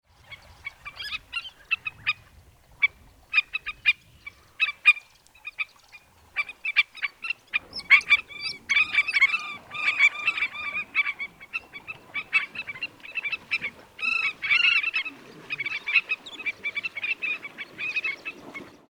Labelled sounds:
African Skimmer (Rynchops flavirostris)
- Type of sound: call
- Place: Kazinga Channel near Mweya, Queen Elizabeth II National Park, Western Region, Uganda
- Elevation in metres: 900
- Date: 2018-07-27 10:45
- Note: calls from a flock of several dozen birds that were flushed off a sand bank and were flying around our boat